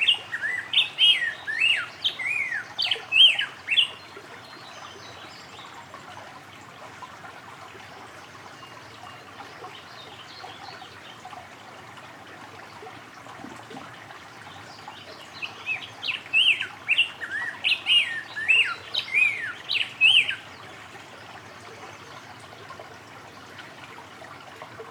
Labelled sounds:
Black-headed Grosbeak (Pheucticus melanocephalus)
- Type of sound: song